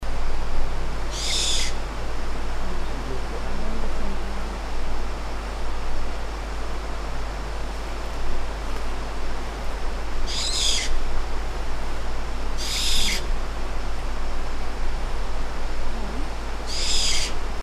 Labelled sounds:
Sulawesi Masked Owl (Tyto rosenbergii)
- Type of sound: song
- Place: Sulawesi; Sedoa Valley, Indonesia
- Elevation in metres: 1200
- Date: 2011-08-09 19:00